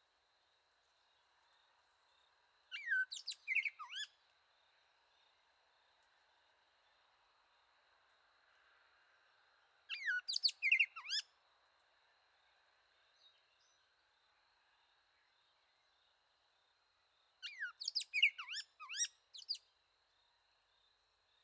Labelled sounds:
Blue Mockingbird (Melanotis caerulescens)
- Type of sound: song